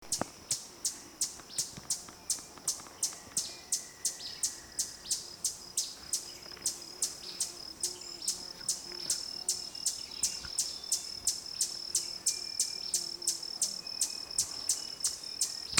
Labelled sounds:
Violet Sabrewing (Campylopterus hemileucurus)
- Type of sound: call
- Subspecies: hemileucurus
- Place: PN. La Muralla, Olancho, Honduras
- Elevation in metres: 1300
- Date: 2017-08-18 08:30